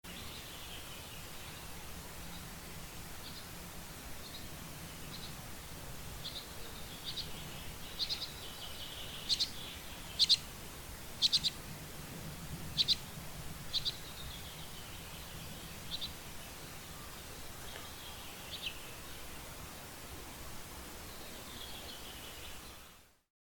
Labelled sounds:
Common Redpoll (Acanthis flammea)
- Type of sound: flight call
- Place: Helsinki, Santahamina, Finland
- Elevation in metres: 10
- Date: 2023-06-11 05:56